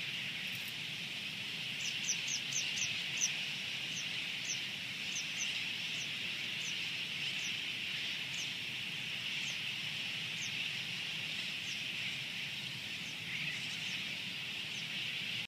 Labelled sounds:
Eastern Yellow Wagtail (Motacilla tschutschensis)